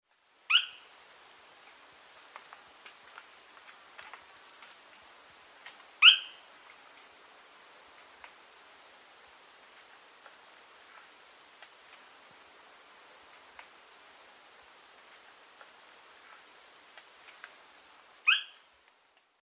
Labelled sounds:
Long-tailed Tapaculo (Scytalopus micropterus)
- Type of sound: call
- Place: Napo: 'Cabañas San Isidro', 1-2 km SW Cosanga, Ecuador
- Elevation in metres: 2050